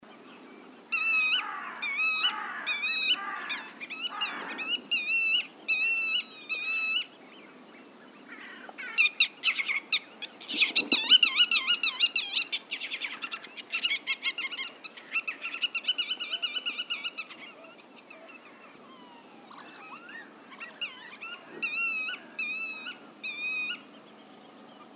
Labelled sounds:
Black-tailed Godwit (Limosa limosa)
- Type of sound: call, flight call, song
- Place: Tilligte, Dinkelland, Overijssel, Netherlands
- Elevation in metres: 20
- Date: 2013-03-19 09:47